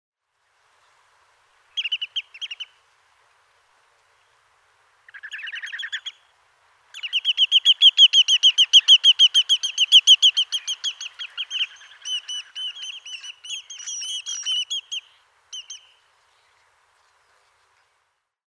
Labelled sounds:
Lesser Yellowlegs (Tringa flavipes)
- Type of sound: flight call
- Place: Biolab Road, Canaveral National Seashore, Brevard County, Florida, United States
- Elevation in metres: 0
- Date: 2013-11-01 11:18
- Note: a few birds taking off in flight along shore